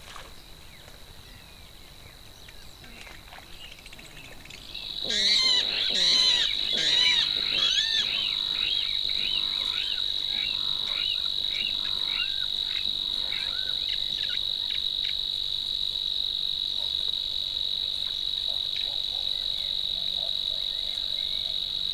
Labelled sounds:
Savi's Warbler (Locustella luscinioides)
- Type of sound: song